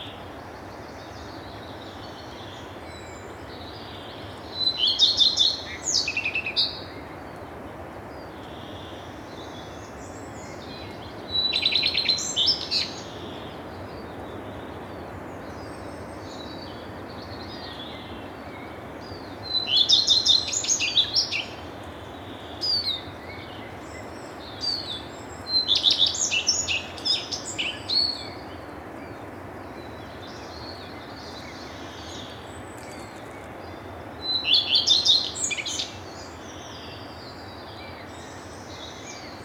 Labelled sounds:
Common Redstart (Phoenicurus phoenicurus)
- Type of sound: song